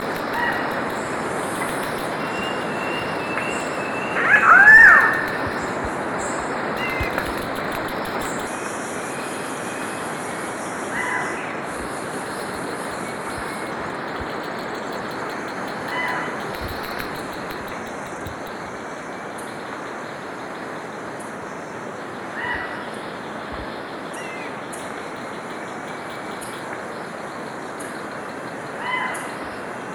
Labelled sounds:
Guianan Cock-of-the-rock (Rupicola rupicola)
- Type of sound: call
- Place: Lower escalera, Bolivar 200 -, Venezuela
- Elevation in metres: 1000
- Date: 2002-08-02 06:00